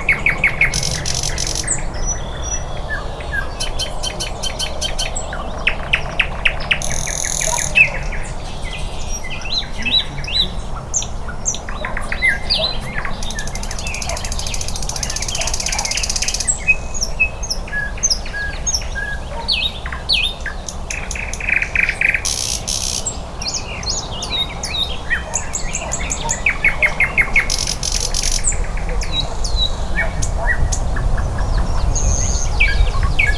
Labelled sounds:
Thrush Nightingale (Luscinia luscinia)
- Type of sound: song